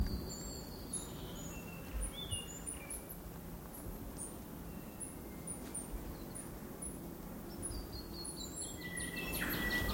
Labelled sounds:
Rifleman (Acanthisitta chloris)
- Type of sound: song
- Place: Mangakino, Taupo District, Waikato, New Zealand
- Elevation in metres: 550
- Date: 2020-01-21 07:00